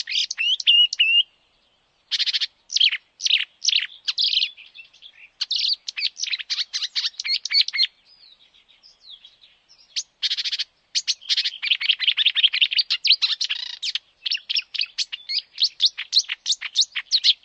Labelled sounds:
Marsh Warbler (Acrocephalus palustris)